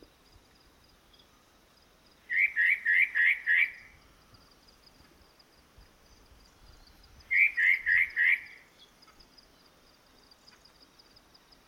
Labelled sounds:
Spot-breasted Parrotbill (Paradoxornis guttaticollis)
- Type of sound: song
- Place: Udayak Pass, Lohit Valley, Arunachal Pradesh, India
- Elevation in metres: 1550
- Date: 2015-05-02 13:00
- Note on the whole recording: Several in a pocket of tall montane grass